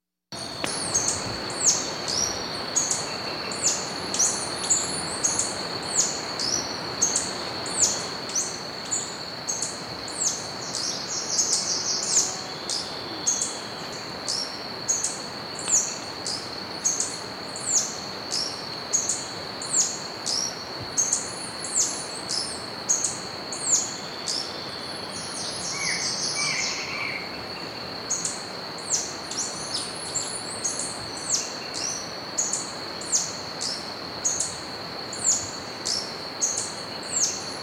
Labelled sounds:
Lazuline Sabrewing (Campylopterus falcatus)
- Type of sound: song
- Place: PNN Picachos, San vicente del Caguán, Caquetá, Colombia
- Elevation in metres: 1300
- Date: 1997-11-01